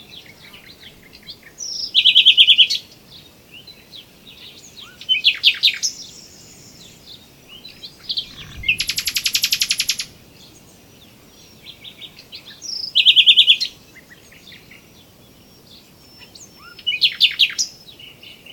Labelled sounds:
Common Nightingale (Luscinia megarhynchos)
- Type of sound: song